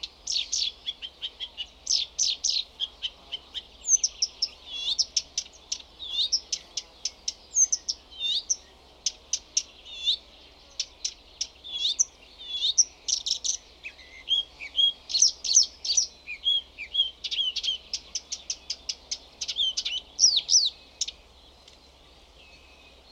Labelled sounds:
Blyth's Reed Warbler (Acrocephalus dumetorum)
- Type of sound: song